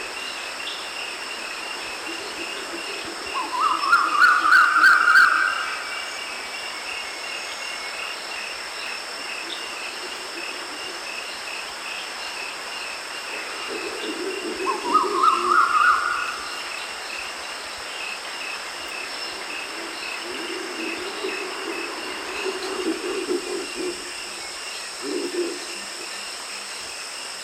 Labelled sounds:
Asian Koel (Eudynamys scolopaceus)
- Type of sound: call
- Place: Thurusevana Road, Ratnapura, Sabaragamuwa Province, Sri Lanka
- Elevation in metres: 320
- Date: 2007-03-08 05:30
- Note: Above Koskulana Ganga river before dawn